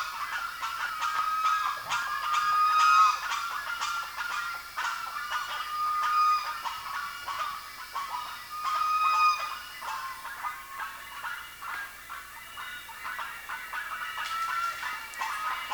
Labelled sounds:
Cauca Guan (Penelope perspicax)